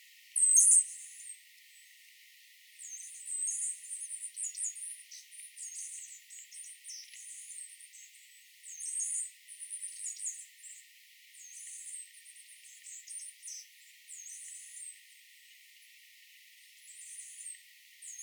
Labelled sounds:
Uniform Finch (Haplospiza unicolor)
- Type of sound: song